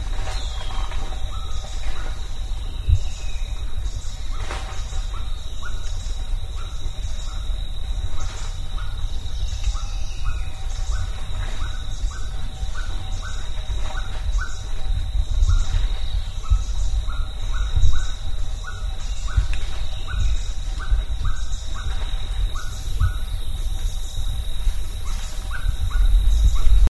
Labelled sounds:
Blackish Tapaculo (Scytalopus latrans)
- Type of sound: song